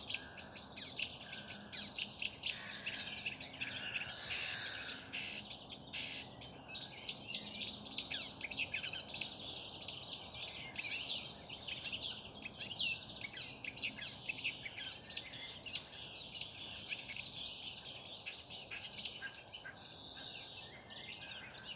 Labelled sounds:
Marsh Warbler (Acrocephalus palustris)
- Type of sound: song